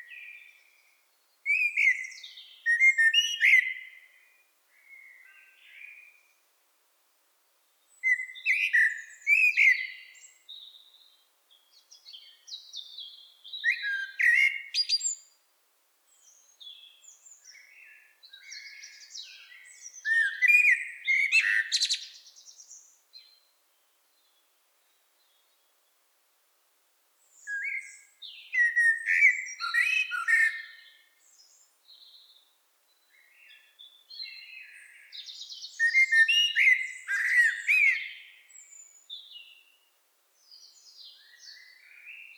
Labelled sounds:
Common Blackbird (Turdus merula)
- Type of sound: dawn song